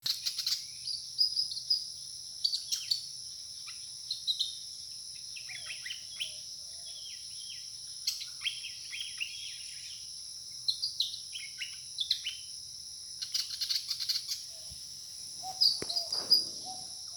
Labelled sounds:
Willie Wagtail (Rhipidura leucophrys)
- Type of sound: song
- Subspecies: picata
- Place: Fogg Dam, Litchfield Municipality, Northern Territory, Australia
- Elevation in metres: 10
- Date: 2022-02-12 07:02